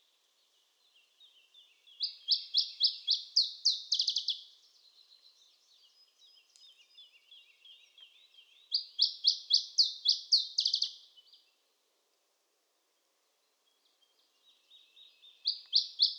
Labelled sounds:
Iberian Chiffchaff (Phylloscopus ibericus)
- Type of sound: song